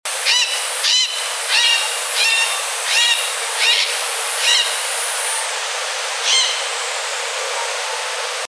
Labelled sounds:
Long-tailed Parakeet (Psittacula longicauda)
- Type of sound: call
- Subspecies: tytleri
- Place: Saddlepeak, Kalipur, North Andaman, Andaman and Nicobar Islands, India
- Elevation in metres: 40
- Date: 2014-12-25 09:00
- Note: Primary Forest within 100m of the beach